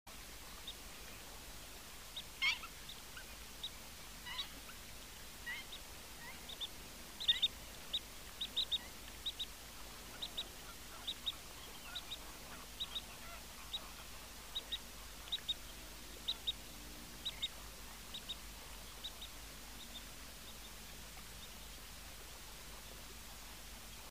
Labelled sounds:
Black-winged Stilt (Himantopus himantopus)
- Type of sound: begging call, call
- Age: juvenile
- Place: salinas de bonanza, sanlúcar de barrameda, cádiz, andalucía, Spain
- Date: 2016-08-07